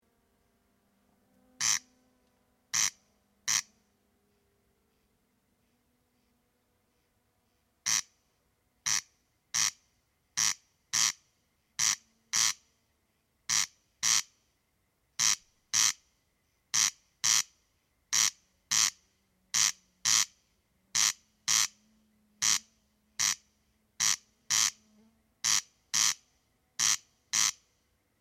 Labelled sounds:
Corn Crake (Crex crex)
- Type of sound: song
- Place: Biebrza Marshes, Poland
- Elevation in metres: 110
- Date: 2008-06-07 22:48